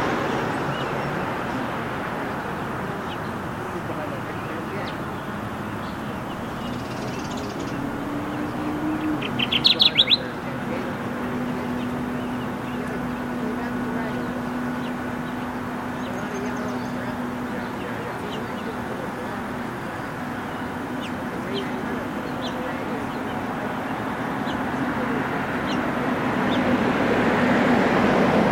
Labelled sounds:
Kirtland's Warbler (Setophaga kirtlandii)
- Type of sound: song